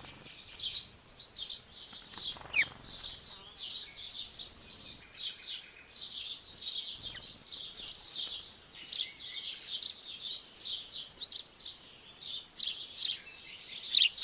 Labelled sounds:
House Sparrow (Passer domesticus)